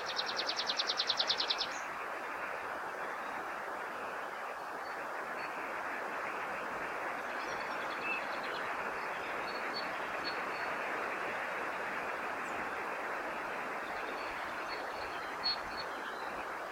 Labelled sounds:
Semicollared Flycatcher (Ficedula semitorquata)
- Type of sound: song